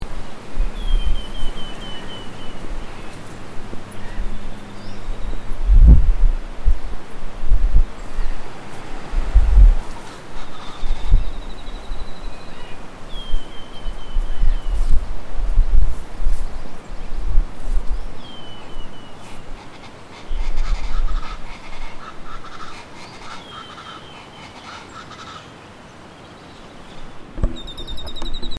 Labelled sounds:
Cinnamon Becard (Pachyramphus cinnamomeus)
- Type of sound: song
- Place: Liborina, Antioquia, Colombia
- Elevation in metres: 460
- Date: 2017-07-21 14:30
- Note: A breeding pair different from that recorded on previous days, at forest edge at subcanopy, foraging for insects, only male singing. Recording distance was 15 meters